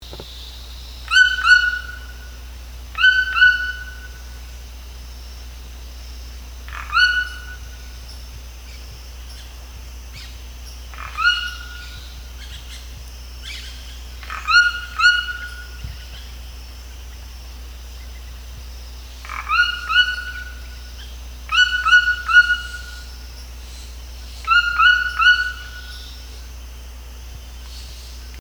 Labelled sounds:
White-throated Toucan (Ramphastos tucanus)
- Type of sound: call
- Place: Cristalino Jungle Lodge, Alta Floresta, Mato Grosso, Brazil
- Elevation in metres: 260
- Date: 2018-10-06 07:30
- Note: About 100ft away in patch of tropical deciduous forest